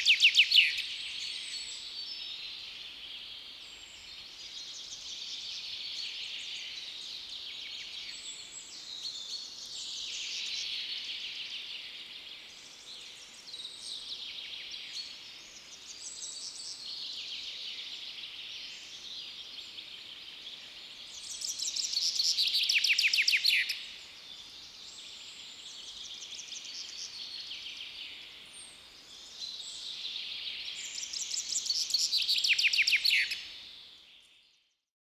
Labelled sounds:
Common Chaffinch (Fringilla coelebs)
- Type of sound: song